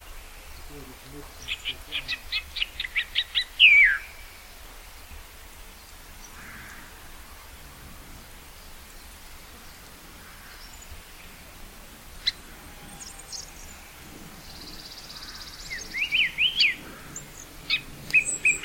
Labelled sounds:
Chinese Thrush (Turdus mupinensis)
- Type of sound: song
- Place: Beishan National Forest Park, Haidong, Qinghai, China
- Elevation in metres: 3200
- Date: 2014-07-01 07:00